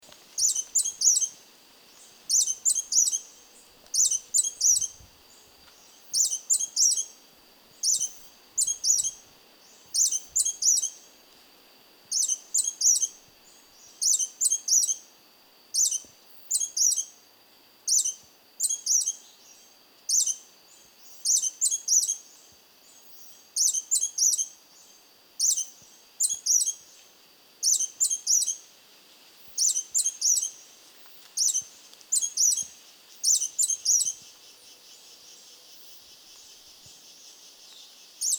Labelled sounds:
Scale-throated Hermit (Phaethornis eurynome)
- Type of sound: song
- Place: RPPN Serra Bonita, Camacan, BA, Brazil
- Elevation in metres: 850
- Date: 2017-04-19 07:30